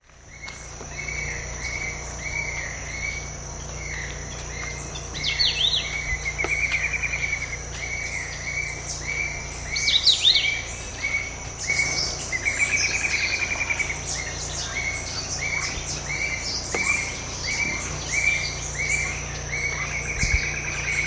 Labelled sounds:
Bright-rumped Attila (Attila spadiceus)
- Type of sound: song
- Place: Rio Grande forest reserve, Bolívar, Venezuela
- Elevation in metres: 160
- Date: 2015-02-05 07:30